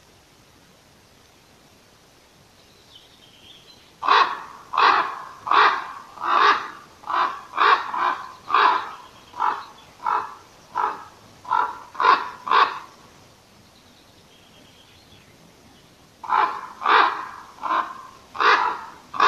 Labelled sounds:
Northern Raven (Corvus corax)
- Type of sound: call